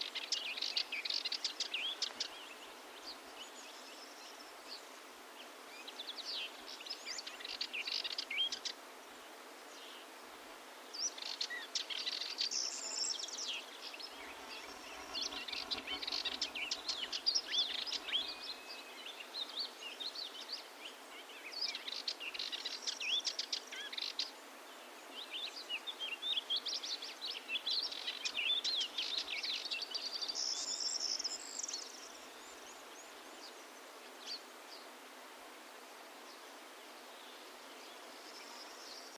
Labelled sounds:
Sardinian Warbler (Curruca melanocephala)
- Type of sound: song